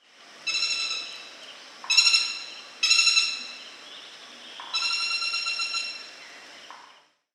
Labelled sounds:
Greater Flameback (Chrysocolaptes guttacristatus)
- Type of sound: call
- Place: Chitwan National Park, Narayani, Central Region, Nepal
- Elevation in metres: 190
- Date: 2012-03-30 08:30